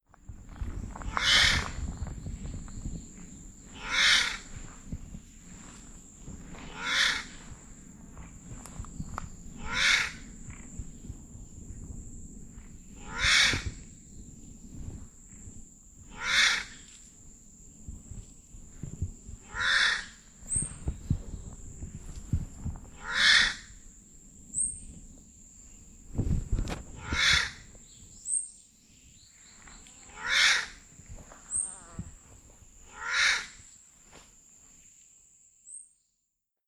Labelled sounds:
Lidth's Jay (Garrulus lidthi)
- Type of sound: call
- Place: Kinsakubaru, Amami-Oshima, Kagoshima Prefecture, Japan
- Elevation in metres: 320
- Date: 2014-08-29 09:00